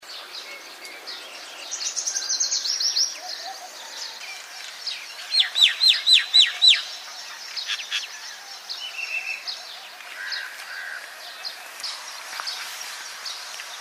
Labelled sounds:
Purple Sunbird (Cinnyris asiaticus)
- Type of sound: song
- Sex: male
- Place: Muscat, Muscat Governorate, Oman
- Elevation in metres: 20
- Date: 2018-03-28 06:12
- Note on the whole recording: Cars and aeroplane filtered out